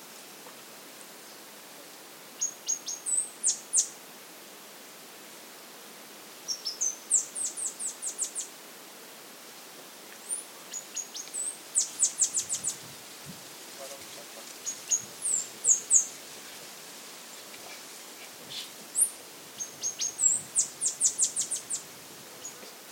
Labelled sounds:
Saffron-billed Sparrow (Arremon flavirostris)
- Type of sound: song